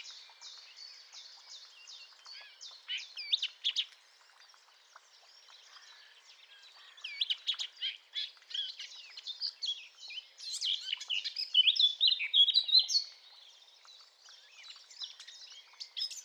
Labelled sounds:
Eurasian Blackcap (Sylvia atricapilla)